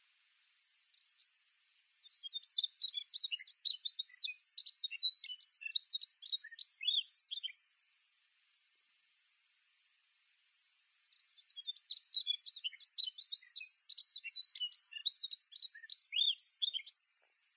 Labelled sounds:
Himalayan Rubythroat (Calliope pectoralis)
- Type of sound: song
- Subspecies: ballioni
- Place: Almaty, Karasay District, Almatı oblısı, Kazakhstan
- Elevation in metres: 2600
- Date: 2019-05-30 11:00